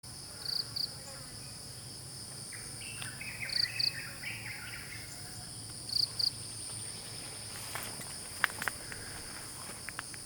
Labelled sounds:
Yellow-vented Bulbul (Pycnonotus goiavier)
- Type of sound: song
- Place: Puerto Galera, Oriental Mindoro, MIMAROPA, Philippines
- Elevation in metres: 340
- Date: 2016-10-11 09:00